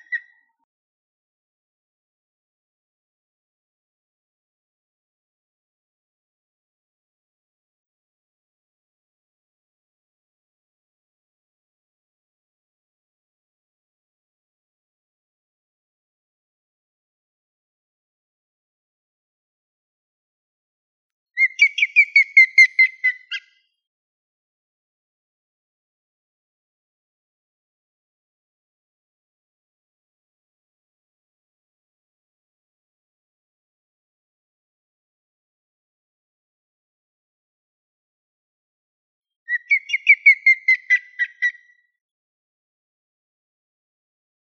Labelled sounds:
Grey-headed Woodpecker (Picus canus)
- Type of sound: song